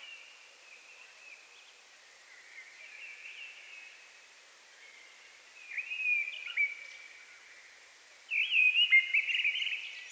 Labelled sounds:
Mistle Thrush (Turdus viscivorus)
- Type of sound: song